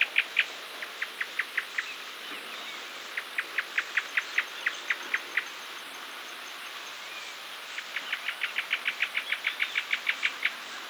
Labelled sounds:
Serra Antwren (Formicivora serrana)